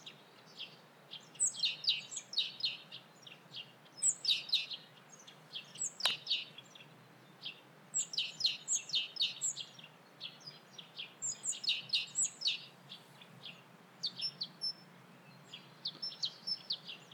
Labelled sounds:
Great Tit (Parus major)
- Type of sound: call